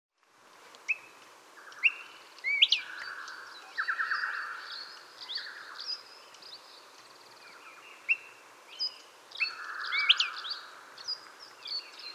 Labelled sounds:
Fire-eyed Diucon (Pyrope pyrope)
- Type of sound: song
- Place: PN Puyehue-Aguas Calientes, X Región, Chile
- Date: 2018-12-03 08:30